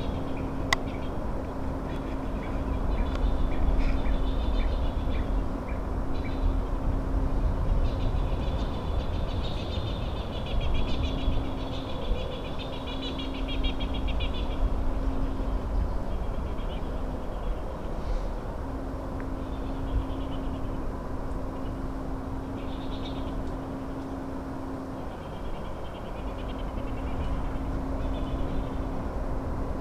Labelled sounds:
Mottled Petrel (Pterodroma inexpectata)